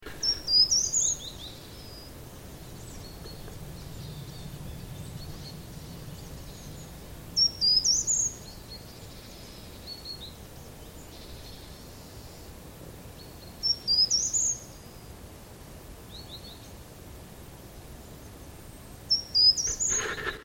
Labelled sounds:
Short-toed Treecreeper (Certhia brachydactyla)
- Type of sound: song
- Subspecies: brachydactyla
- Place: Gmina Leoncin (near Cisowe), nowodworski, mazowieckie, Poland
- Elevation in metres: 80
- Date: 2016-05-28 05:30
- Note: mixed forest, older than 150 years